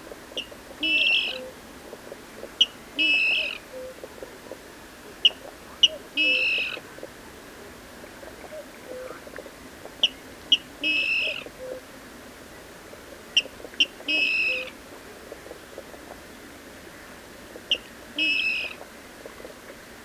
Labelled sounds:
Water Rail (Rallus aquaticus)
- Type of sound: song